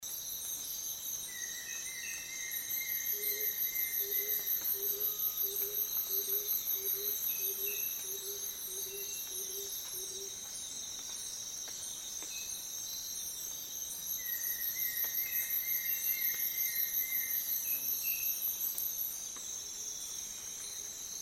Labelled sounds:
White-shouldered Antbird (Percnostola melanoceps)
- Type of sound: song
- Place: Morona, Datem del Marañón Province, Loreto, Peru
- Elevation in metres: 220
- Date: 2018-08-24 07:30